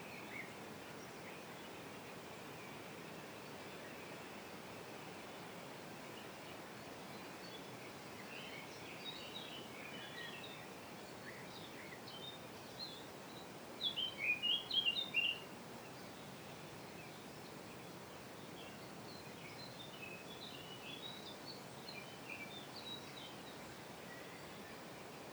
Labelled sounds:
Eurasian Blackcap (Sylvia atricapilla)
- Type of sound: song